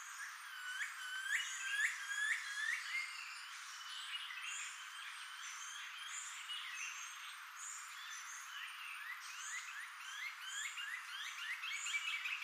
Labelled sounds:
Northern Barred Woodcreeper (Dendrocolaptes sanctithomae)
- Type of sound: song
- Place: Un Poco del Choco, Pichincha, Ecuador
- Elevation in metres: 1700
- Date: 2015-02-16 07:30